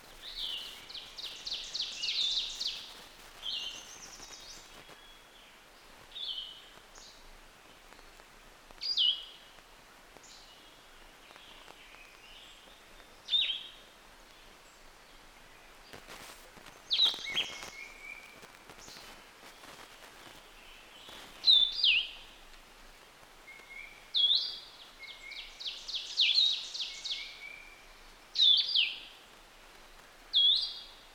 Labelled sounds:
Blue-headed Vireo (Vireo solitarius)
- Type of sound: song